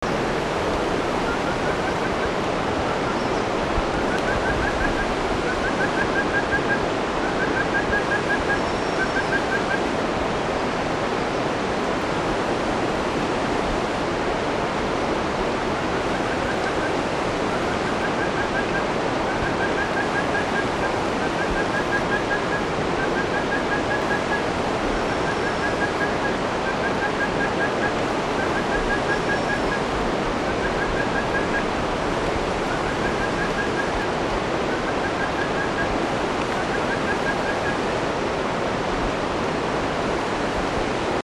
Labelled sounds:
Utcubamba Tapaculo (Scytalopus intermedius)
- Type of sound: call?
- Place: Llushpe, Leimebamba, Amazonas, Peru
- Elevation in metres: 2700
- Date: 2002-07-24 8:03
- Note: characteristic sounds. calls or song?